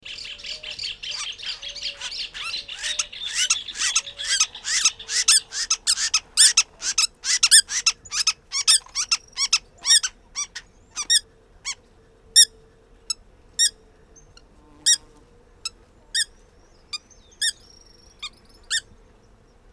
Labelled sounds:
White-fronted Woodpecker (Melanerpes cactorum)
- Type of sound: call, drumming
- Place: Pousada Piuval, Transpantaneira km 12, MT, Brazil
- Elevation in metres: 120
- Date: 2012-10-12 08:00
- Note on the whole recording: response to playback; calls from a pair of birds perched high up on a lone dead tree in fairly open savannah-like habitat, followed by drums from one of the pair. While calling both birds had their wings outstretched and were rocking back and forth. I'm not sure which of the pair was doing the drumming, as I was unable to see any plumage differences between them